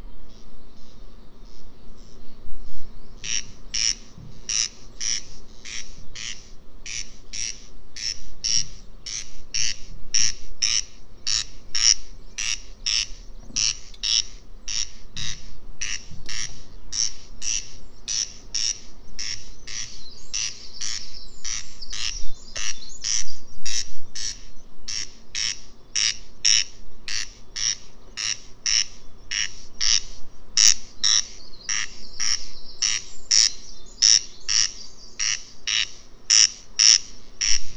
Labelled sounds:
Corn Crake (Crex crex)
- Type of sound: song
- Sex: male
- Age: adult
- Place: Tory Island, County Donegal, County Donegal, Ireland
- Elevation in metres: 10
- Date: 2023-06-18 07:30